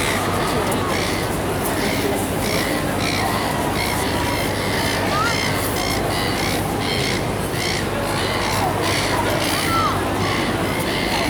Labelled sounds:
Silver Gull (Chroicocephalus novaehollandiae)
- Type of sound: call